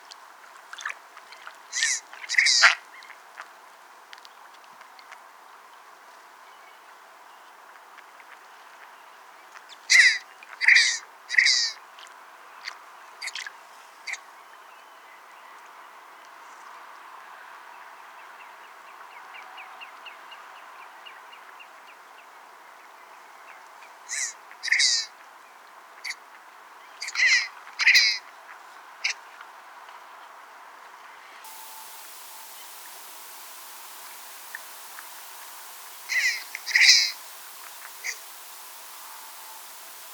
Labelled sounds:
Red-breasted Merganser (Mergus serrator)